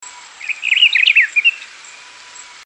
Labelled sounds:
Sombre Greenbul (Andropadus importunus)
- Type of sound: song
- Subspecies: insularis
- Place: Arabuko-Sokoke Forest, Kenya
- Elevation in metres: 60
- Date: 2009-07-02